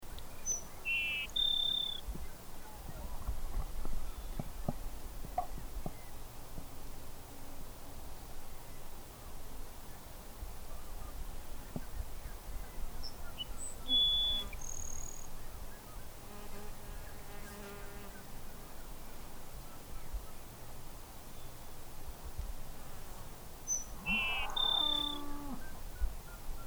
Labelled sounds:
Grassland Sparrow (Ammodramus humeralis)
- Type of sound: song
- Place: Selvíria, Mato Grosso do Sul, Brazil
- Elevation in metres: 360
- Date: 2012-07-03 08:00
- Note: FNJV 29405 - Casa da Floresta